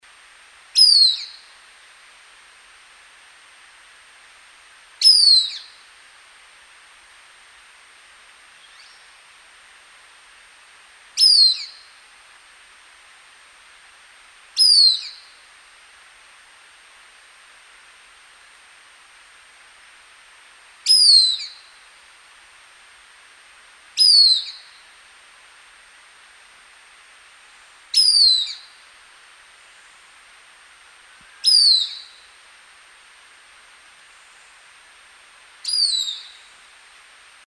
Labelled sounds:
White-rumped Hawk (Parabuteo leucorrhous)
- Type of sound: call
- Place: Nevado del Ruiz NP (Laguna Nedra), Colombia
- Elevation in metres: 3800
- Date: 2014-03-12